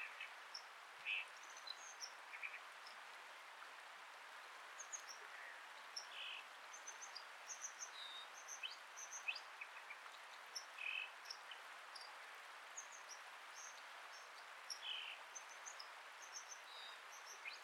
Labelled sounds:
White-throated Dipper (Cinclus cinclus)